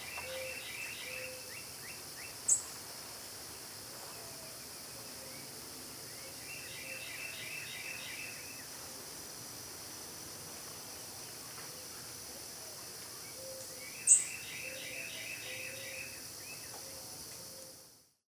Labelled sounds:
Black-and-white Warbler (Mniotilta varia)
- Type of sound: call